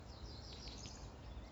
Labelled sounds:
Cerulean Warbler (Setophaga cerulea)
- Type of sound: song
- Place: Miantonomi Park, Newport, Newport County, Rhode Island, United States
- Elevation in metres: 40
- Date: 2014-05-19 17:04